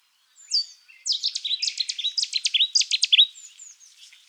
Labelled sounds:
Cetti's Warbler (Cettia cetti)
- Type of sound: song
- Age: adult
- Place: Mainz-Bingen (near Ingelheim am Rhein), Darmstadt, Rhineland-Palatinate, Germany
- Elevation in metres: 80
- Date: 2021-04-25 10:30
- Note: same bird as xc685939